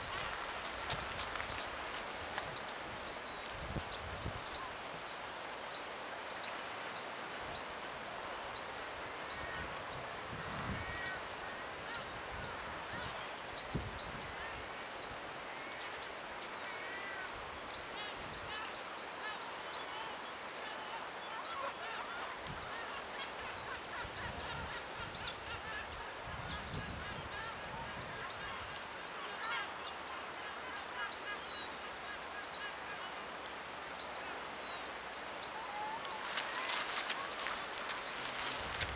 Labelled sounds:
Mediterranean Flycatcher (Muscicapa tyrrhenica)
- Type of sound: call
- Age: juvenile
- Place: Arrondissement de Sartène (near Zonza), Corse-du-Sud, Corsica, France
- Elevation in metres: 0
- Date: 2022-06-29 10:00